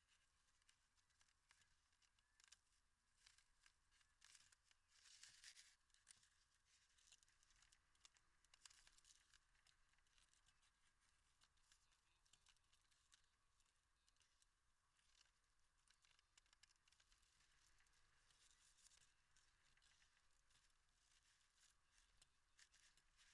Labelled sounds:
Audubon's Warbler (Setophaga auduboni)
- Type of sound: call